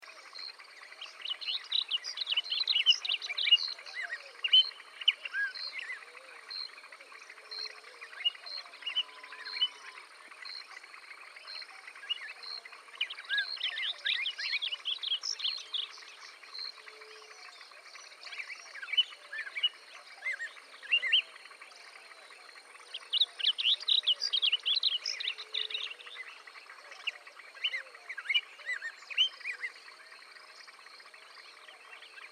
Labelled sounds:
Blue Grosbeak (Passerina caerulea)
- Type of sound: song
- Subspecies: interfusa
- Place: Las Cabras, Álamos, Sonora, Mexico
- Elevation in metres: 300
- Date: 2019-07-24 06:09
- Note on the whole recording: adult male